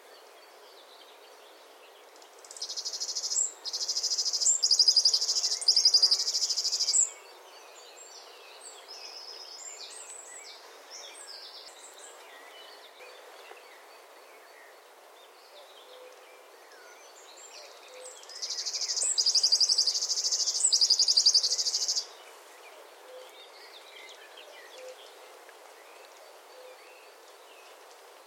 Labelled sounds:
River Warbler (Locustella fluviatilis)
- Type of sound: song